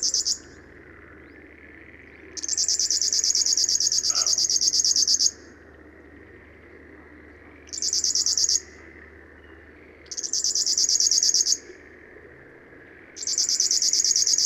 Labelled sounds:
River Warbler (Locustella fluviatilis)
- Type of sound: song